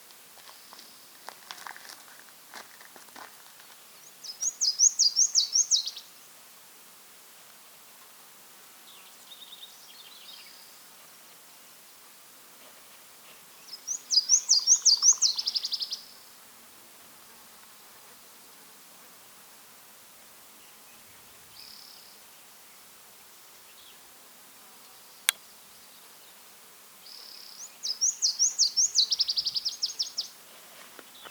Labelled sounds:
Nashville Warbler (Leiothlypis ruficapilla)
- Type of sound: song
- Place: Upper Lake, Lake County, California, United States
- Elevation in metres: 1200
- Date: 2022-05-03 10:00